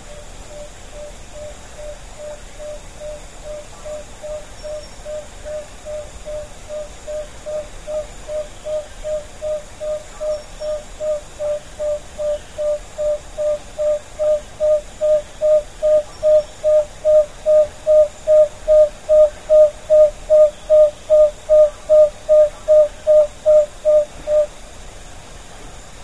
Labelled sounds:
Tawny-bellied Screech Owl (Megascops watsonii)
- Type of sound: song